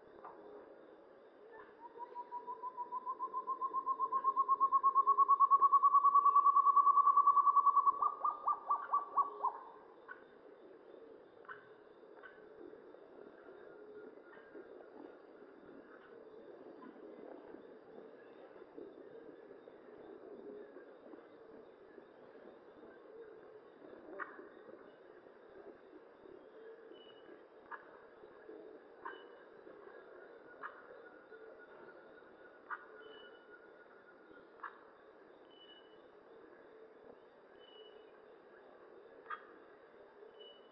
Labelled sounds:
Short-tailed Antthrush (Chamaeza campanisona)
- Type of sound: song